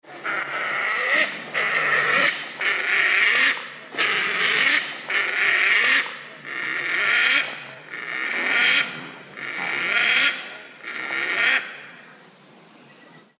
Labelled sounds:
Black-and-white-casqued Hornbill (Bycanistes subcylindricus)
- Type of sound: call
- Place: Budongo Forest, Uganda
- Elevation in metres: 1100
- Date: 2015-03-13 13:12